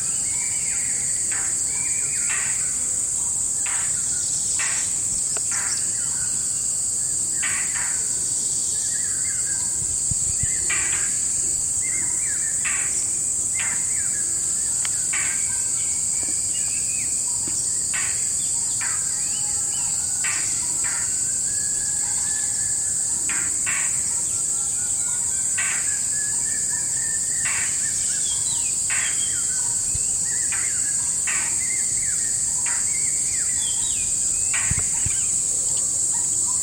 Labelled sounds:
Indian Roller (Coracias benghalensis)
- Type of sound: call